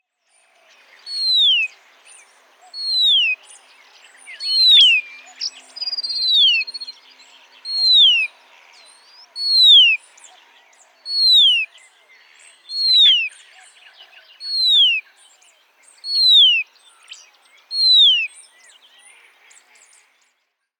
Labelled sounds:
Horsfield's Bronze Cuckoo (Chrysococcyx basalis)
- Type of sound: song
- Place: Pitt Town Lagoon, New South Wales, Australia
- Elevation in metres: 0
- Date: 2017-10-11 09:00